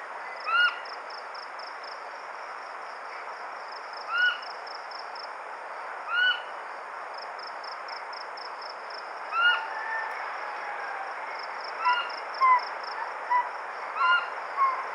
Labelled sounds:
Simeulue Scops Owl (Otus umbra)
- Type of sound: call